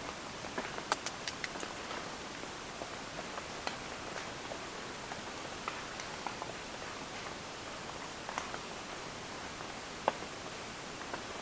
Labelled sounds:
African Wood Owl (Strix woodfordii)
- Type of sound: call